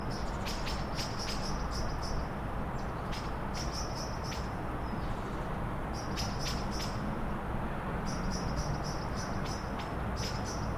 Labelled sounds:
Black-throated Thrush (Turdus atrogularis)
- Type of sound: call
- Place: Hoograven-Noord, Utrecht, Utrecht, Netherlands
- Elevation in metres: 0
- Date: 2021-01-16 16:40